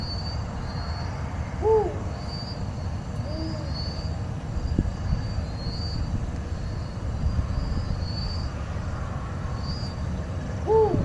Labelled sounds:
Greyish Eagle-Owl (Bubo cinerascens)
- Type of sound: song
- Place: Quartier Golf, Yaoundé, Cameroon
- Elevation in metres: 750
- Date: 2016-05-11 22:00
- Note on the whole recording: Calling from the rooftop of the hotel. (Hotel Congress). Two birds were present (presumed male and female - appeared to be dueting - with a clear difference in pitch. This appears to be the first record for Yaoundé. The recording was unfortunately made with a small Sony digital voice recorder without external microphone. The birds were calling from less than 10 metres away from me